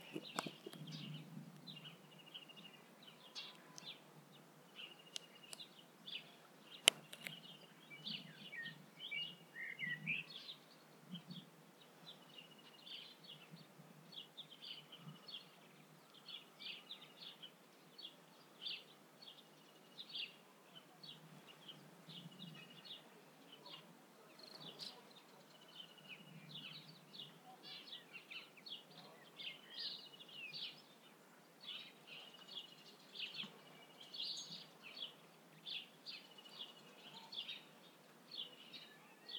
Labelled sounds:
House Sparrow (Passer domesticus)
- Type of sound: call
- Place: Bobingen / Schwettinger -in Bayern, Germany
- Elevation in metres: 516
- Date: 2022-03-23